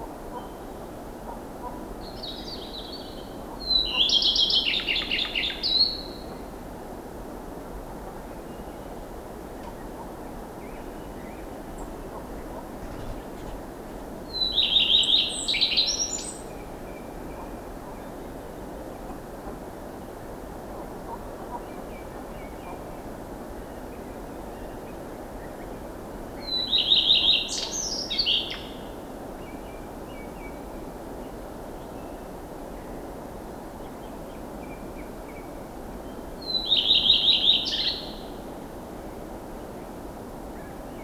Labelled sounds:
Common Redstart (Phoenicurus phoenicurus)
- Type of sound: song